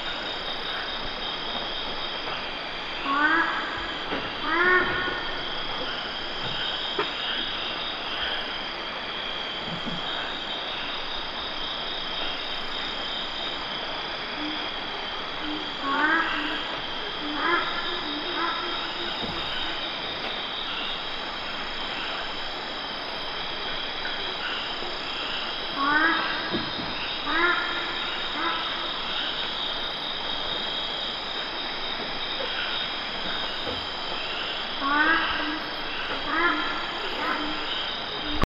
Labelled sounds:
Collared Brushturkey (Talegalla jobiensis)
- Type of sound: song